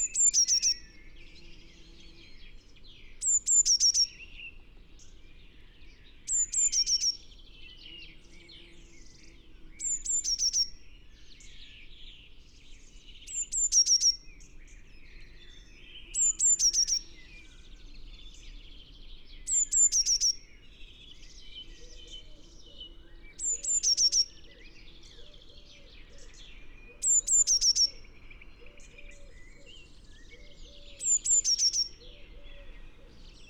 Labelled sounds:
Eurasian Blue Tit (Cyanistes caeruleus)
- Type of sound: call